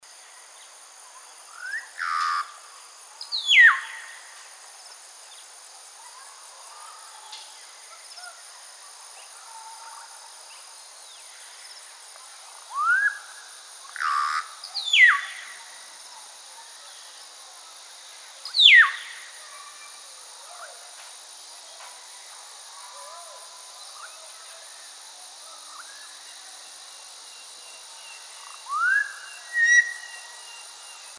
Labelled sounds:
Long-tailed Myna (Mino kreffti)
- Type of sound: call
- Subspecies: kreffti
- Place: near Hambere, Kolombangara, New Georgia Group, Western Province, Solomon Islands
- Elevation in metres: 10
- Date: 2015-09-04 17:54